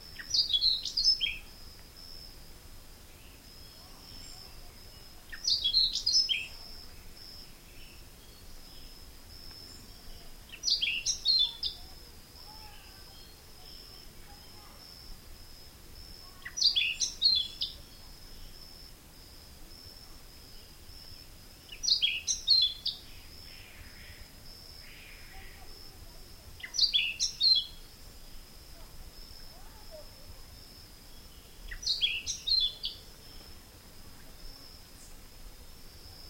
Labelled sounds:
Orange-billed Nightingale-Thrush (Catharus aurantiirostris)
- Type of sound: song
- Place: Ocaña, Agua de la Virgen, Cerro de la virgen, Norte de Santander, Colombia
- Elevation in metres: 1600
- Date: 2005-07-27 16:10
- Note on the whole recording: El mismo individuo que XC12572, esto es respuesta a Playback